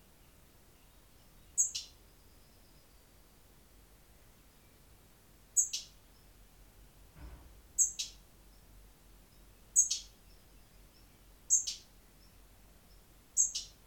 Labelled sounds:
Black Redstart (Phoenicurus ochruros)